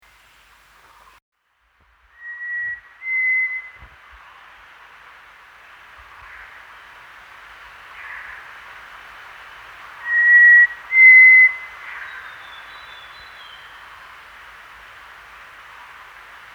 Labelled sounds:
Bornean Wren-Babbler (Ptilocichla leucogrammica)
- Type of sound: song
- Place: Danum Valley, Sabah, Borneo, Malaysia
- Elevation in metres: 240